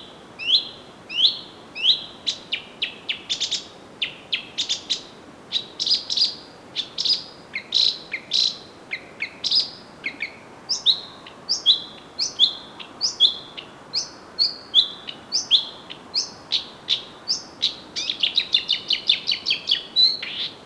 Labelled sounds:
Marsh Warbler (Acrocephalus palustris)
- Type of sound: song